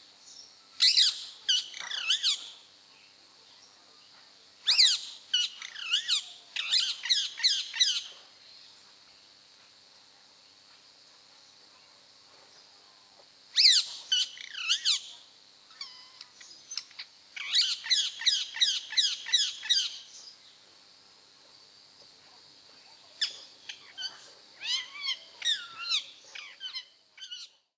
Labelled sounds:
Rose-ringed Parakeet (Psittacula krameri)
- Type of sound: call